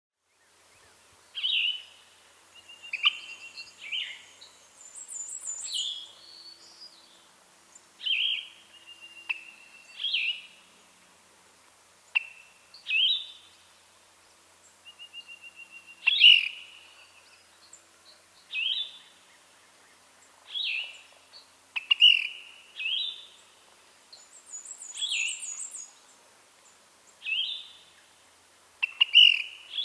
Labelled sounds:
Yellow-throated Vireo (Vireo flavifrons)
- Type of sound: song
- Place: Lost Maples State Natural Area, Texas, United States
- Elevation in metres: 700
- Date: 2012-04-09 09:07